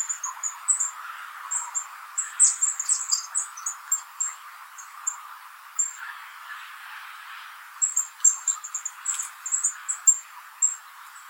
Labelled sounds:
Long-tailed Tit (Aegithalos caudatus)
- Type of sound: call